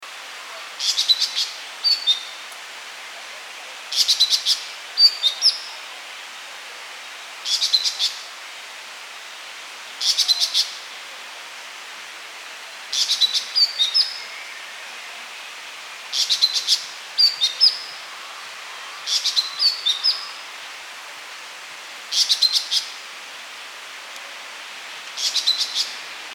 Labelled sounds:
Common Square-tailed Drongo (Dicrurus ludwigii)
- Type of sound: song
- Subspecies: tephrogaster
- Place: Zomba Botanic Gardens area, Zomba, Southern Region, Malawi
- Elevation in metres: 1000
- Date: 2015-12-09 10:23